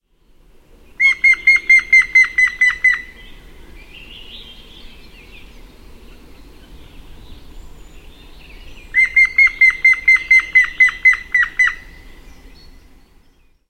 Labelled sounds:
Grey-headed Woodpecker (Picus canus)
- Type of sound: song
- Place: Toivakka, Jyväskylä, Central Finland, Finland
- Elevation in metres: 180
- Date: 2007-04-24 07:00